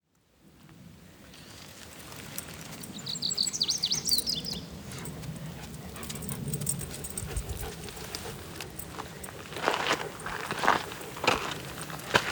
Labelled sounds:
Lazuli Bunting (Passerina amoena)
- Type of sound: song
- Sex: male
- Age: adult
- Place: Hewlett Gulch, Larimer Cty, Colorado, United States
- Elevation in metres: 1700
- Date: 2022-07-11 8:53
- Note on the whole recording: male # 4